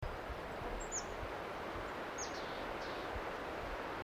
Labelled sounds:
Sichuan Tit (Poecile weigoldicus)
- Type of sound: call
- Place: Shuamalakou, Sichuan, China
- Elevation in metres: 3260
- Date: 2010-05-07 11:00
- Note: Also known as Sichuan Tit